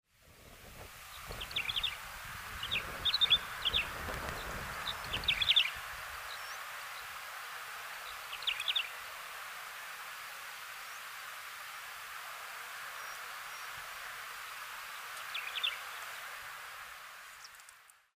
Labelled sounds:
Tawny-headed Swallow (Alopochelidon fucata)
- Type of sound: song
- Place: Balneário Rincão, Içara, Santa Catarina, Brazil
- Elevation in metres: 0
- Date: 2015-05-08 10:00
- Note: Sound filtered to remove wind noise